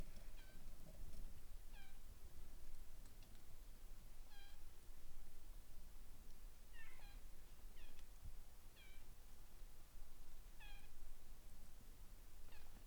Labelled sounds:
White-breasted Nuthatch (Sitta carolinensis)
- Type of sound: call
- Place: Humboldt County, California, United States
- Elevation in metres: 750
- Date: 2015-10-26 13:49